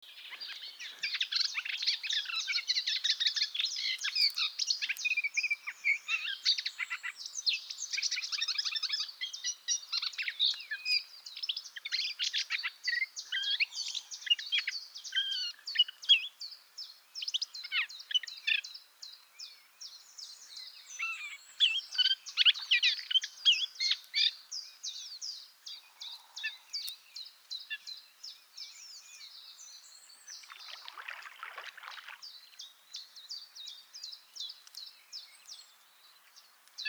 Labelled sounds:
Moustached Warbler (Acrocephalus melanopogon)
- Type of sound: imitation, song
- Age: adult
- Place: Zellsee Südteich, Weilheim-Schongau (near Wessobrunn), Oberbayern, Bayern, Germany
- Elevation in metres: 600
- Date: 2020-04-04 10:01
- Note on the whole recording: This species until now I have never seen or heard. What I first noticed were these typical long series of elements (not 2 kHz as in Bergmann, but 2,5 kHz) , which I now found again in recordings of xeno-canto, and even alltogether I found again exactly the special sound with its remarkable good imititations which I heard and recorded. The bird wasn't there the next day, though I searched thouroughly. In this recording the intervals are shorted